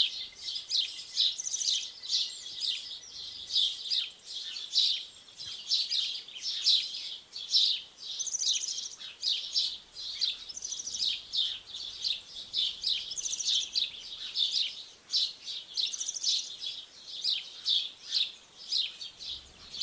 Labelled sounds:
House Sparrow (Passer domesticus)